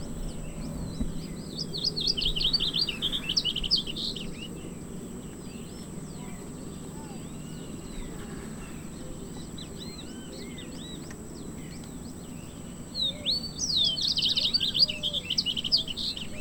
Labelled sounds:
Southern Yellowthroat (Geothlypis velata)
- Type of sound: song
- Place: Victoria, Entre Ríos, Argentina
- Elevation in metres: 10
- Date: 2023-12-02 10:25
- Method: in the hand